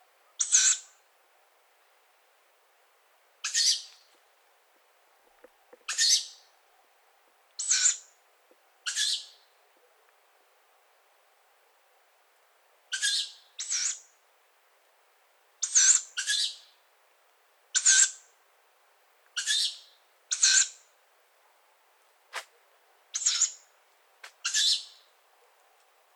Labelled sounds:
Tawny Owl (Strix aluco)
- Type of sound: begging call